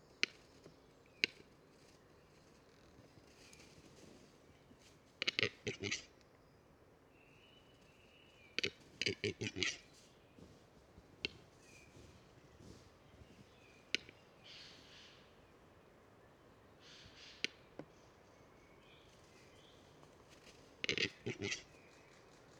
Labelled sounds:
Western Capercaillie (Tetrao urogallus)